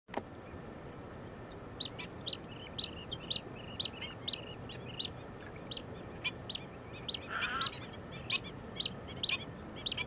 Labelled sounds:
Black-winged Stilt (Himantopus himantopus)
- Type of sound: alarm call
- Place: Air Hitam Dalam Mangroves, Penang, Malaysia
- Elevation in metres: 0
- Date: 2019-03-02 12:00
- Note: chased by other Black-winged Stilt